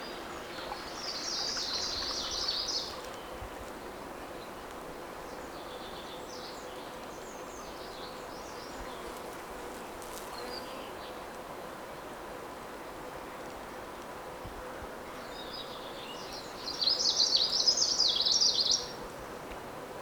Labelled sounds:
Two-barred Warbler (Phylloscopus plumbeitarsus)
- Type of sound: song
- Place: Rechka Mishiha village at Baikal Ringing Station, Tankhoy, Irkutsk, Russian Federation
- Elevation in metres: 461
- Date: 2018-05-27 12:55